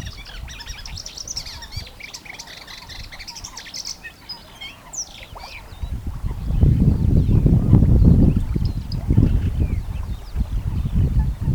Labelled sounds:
Moustached Warbler (Acrocephalus melanopogon)
- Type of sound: song